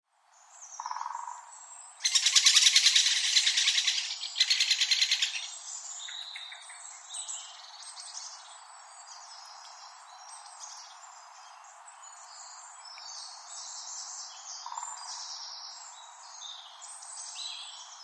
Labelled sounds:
Great Spotted Woodpecker (Dendrocopos major)
- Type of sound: call, drumming, antagonistic calls
- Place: Zorgvliet, Den Haag, ZH, Netherlands
- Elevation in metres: 4
- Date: 2011-02-13 09:20